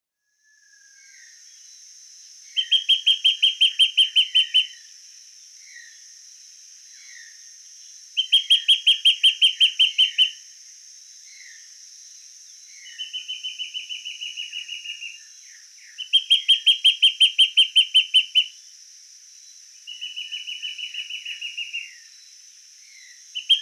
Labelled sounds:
Western Fire-eye (Pyriglena maura)